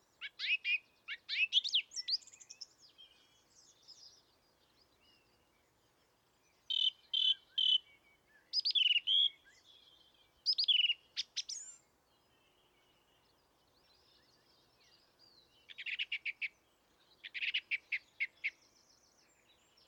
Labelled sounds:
Song Thrush (Turdus philomelos)
- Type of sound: song